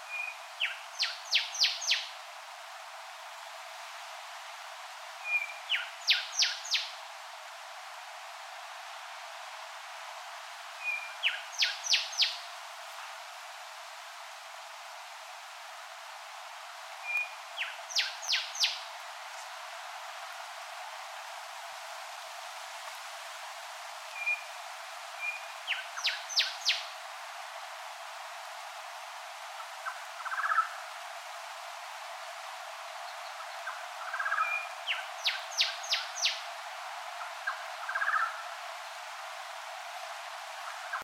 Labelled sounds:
Bornean Whistler (Pachycephala hypoxantha)
- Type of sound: song